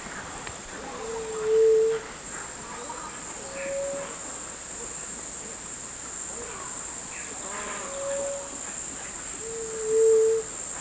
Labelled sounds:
Grey-fronted Dove (Leptotila rufaxilla)
- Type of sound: song
- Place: Finca La Bretaña, Vereda Guaracuara, San Luis de Palenque, Casanare, Colombia
- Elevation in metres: 190
- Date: 2012-07-12 09:20
- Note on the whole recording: Bosque de Galeria.Reference:OHMJPLDB0520